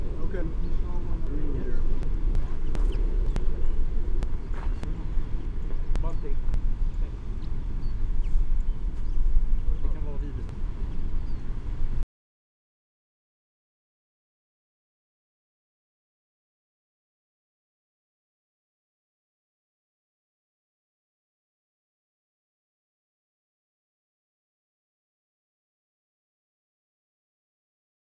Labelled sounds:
Rustic Bunting (Emberiza rustica)
- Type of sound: call, flight call
- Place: Nabben, Skanör-Falsterbo, Vellinge Municipality, Skåne County, Sweden
- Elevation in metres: 0
- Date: 2023-10-02 12:52
- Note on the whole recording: Found when calling from the ground. Resting shortly in some reeds, before flying off together with reed buntings. Earlier in the morning another or same bird heard calling, see recordings: XC837156 and XC837154